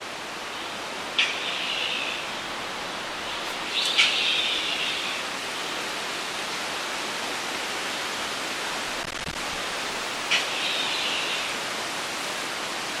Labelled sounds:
Purple-winged Roller (Coracias temminckii)
- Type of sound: song
- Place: Tangkoko Nature Reserve, Sulawesi, Indonesia
- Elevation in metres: 10
- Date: 2013-09-20 10:00